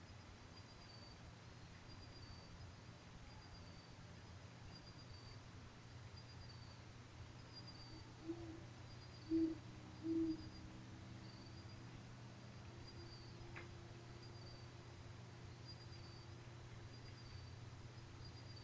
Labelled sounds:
Great Horned Owl (Bubo virginianus)
- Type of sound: call